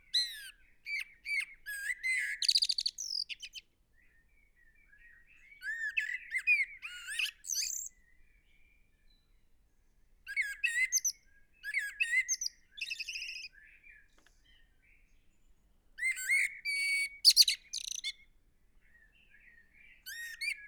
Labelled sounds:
Common Blackbird (Turdus merula)
- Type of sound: song